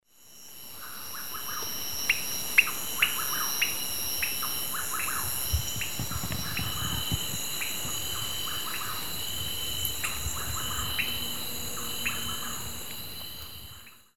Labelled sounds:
Blackish Nightjar (Nyctipolus nigrescens)
- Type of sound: flight call
- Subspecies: nigrescens
- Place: San Martín: Morro de Calzada, ca. 15 km E of Rioja, Peru
- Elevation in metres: 900